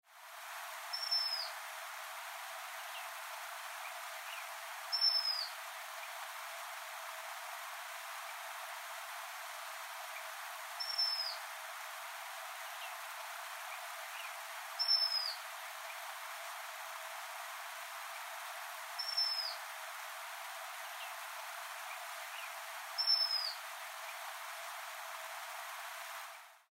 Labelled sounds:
Patagonian Tyrant (Colorhamphus parvirostris)
- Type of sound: call
- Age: adult
- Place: La Florida, Santiago, Región Metropolitana, Chile
- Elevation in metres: 1000
- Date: 2019-07-29 12:00